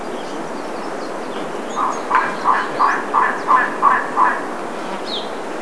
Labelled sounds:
Elegant Trogon (Trogon elegans)
- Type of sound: song
- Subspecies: canescens
- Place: Ramsey Canyon, Arizona, United States
- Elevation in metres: 1800
- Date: 2015-06-04 10:40
- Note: Male in the upper canyon in mixed conifer with ash. Amplified and part of a longer clip XC253407 (of a Northern Tufted Flycatcher) and XC253408 (of a Red-faced Warbler) are also part of this longer clip